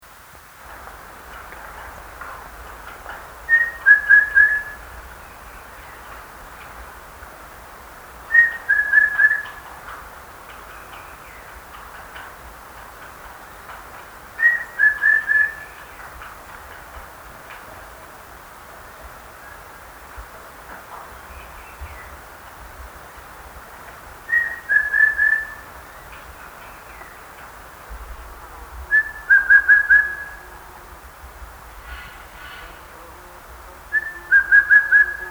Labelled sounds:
Bay Antpitta (Grallaria capitalis)
- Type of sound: song
- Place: Antenna Road, Oxapampa, Peru
- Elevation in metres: 2000
- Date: 2006-07-08